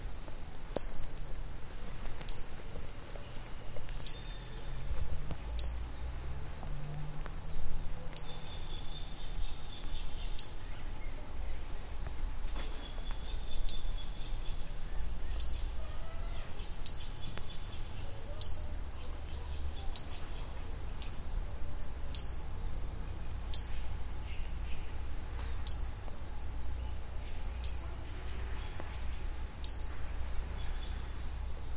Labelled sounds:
Yellow-lored Tody-Flycatcher (Todirostrum poliocephalum)
- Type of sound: call
- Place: Secretário, Petrópolis, Rio de Janeiro, Brazil
- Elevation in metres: 550
- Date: 2018-06-01 17:00